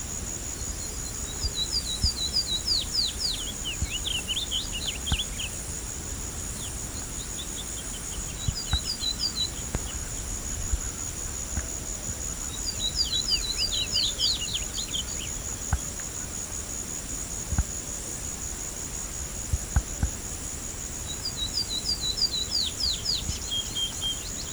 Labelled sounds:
Morelet's Seedeater (Sporophila morelleti)